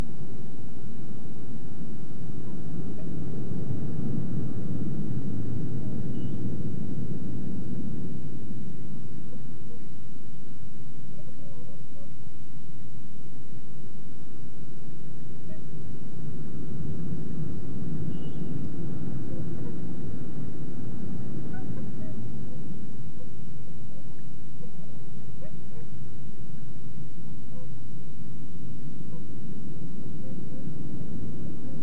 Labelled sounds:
Water Rail (Rallus aquaticus)
- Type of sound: nocturnal flight call
- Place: Tacumshane, Wexford, County Wexford, Ireland
- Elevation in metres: 0
- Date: 2022-03-03 3:02